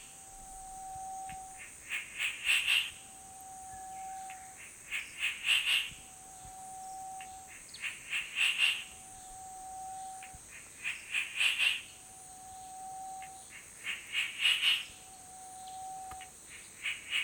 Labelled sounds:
Lowland Sooty Boubou (Laniarius leucorhynchus)